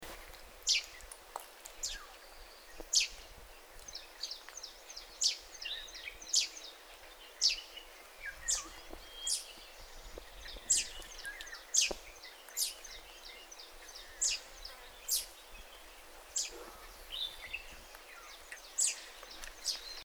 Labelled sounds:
Yellow-throated Sparrow (Gymnoris xanthocollis)
- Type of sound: begging call
- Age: juvenile
- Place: Verna IDC, South Goa, Goa, India
- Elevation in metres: 80
- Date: 2015-04-19 11:00